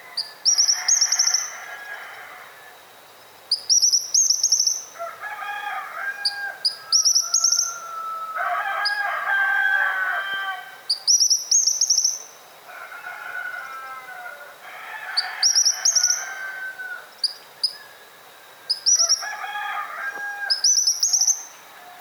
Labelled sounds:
Tropical Kingbird (Tyrannus melancholicus)
- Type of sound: song